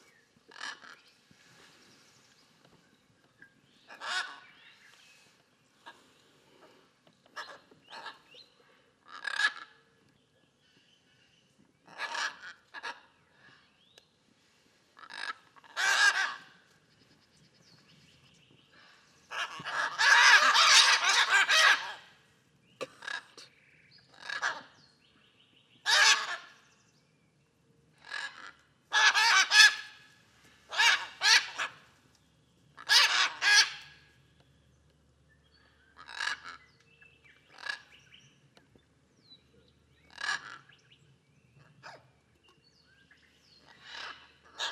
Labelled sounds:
Military Macaw (Ara militaris)
- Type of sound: call